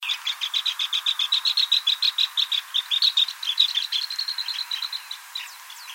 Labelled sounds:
Berlepsch's Canastero (Asthenes berlepschi)
- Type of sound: call, song
- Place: Upper Sorata valley, La Paz, Bolivia
- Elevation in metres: 3500
- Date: 2015-05-14 08:00